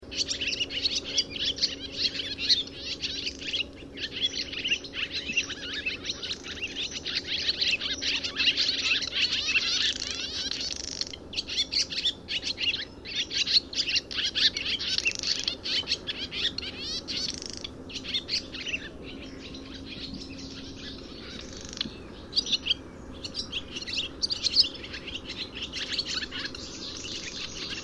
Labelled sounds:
Barn Swallow (Hirundo rustica)
- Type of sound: song
- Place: Embassament d'Utxesa-Secà, Segrià, Catalunya, Spain
- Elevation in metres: 150
- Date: 2016-08-15 08:59